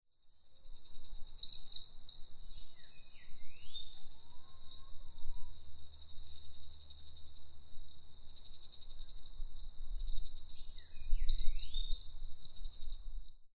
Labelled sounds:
Sulphur-bellied Flycatcher (Myiodynastes luteiventris)
- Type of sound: call
- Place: El Bicentenario, San Salvador, La Libertad, El Salvador
- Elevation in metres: 850
- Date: 2013-03-30 11:00